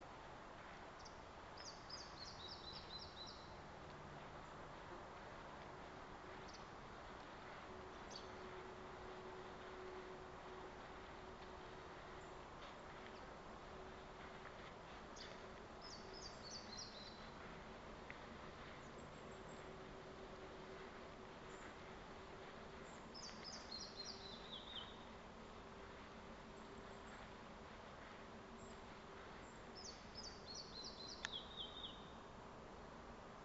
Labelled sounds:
Red-breasted Flycatcher (Ficedula parva)
- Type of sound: song
- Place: Zvenigovsky District, Mari El Republic, Russian Federation
- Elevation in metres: 60
- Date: 2013-08-24 08:00